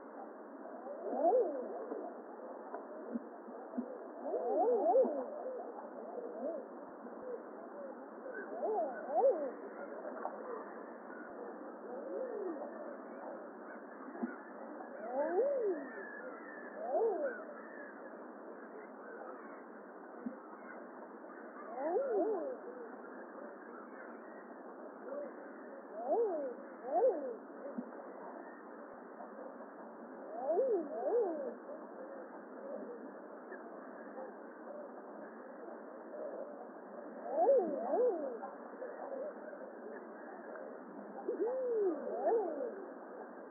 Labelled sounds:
Common Eider (Somateria mollissima)
- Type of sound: song
- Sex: male
- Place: Newburgh, Aberdeenshire, United Kingdom
- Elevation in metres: 0
- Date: 2016-05-04 21:00